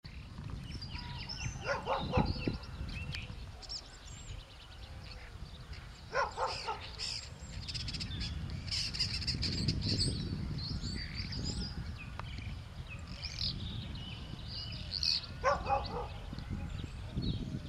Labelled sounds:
Song Thrush (Turdus philomelos)
- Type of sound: song
- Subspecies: philomelos
- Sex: male
- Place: Toky, Pidvolochys'kyi district, Ternopil's'ka oblast, Ukraine
- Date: 2019-04-07 18:26